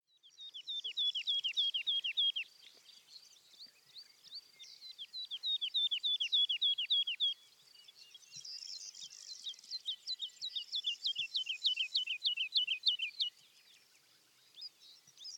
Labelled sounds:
Woodlark (Lullula arborea)
- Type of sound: song
- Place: Collet blanc, Ulldemolins, Priorat, Catalunya, Spain
- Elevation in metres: 750
- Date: 2020-05-26 20:30